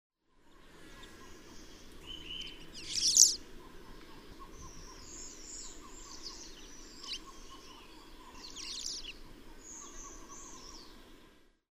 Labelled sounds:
Mascarene Martin (Phedina borbonica)
- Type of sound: call
- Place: Ranomafana National Park, Fianarantsoa, Madagascar
- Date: 2012-10-22 08:00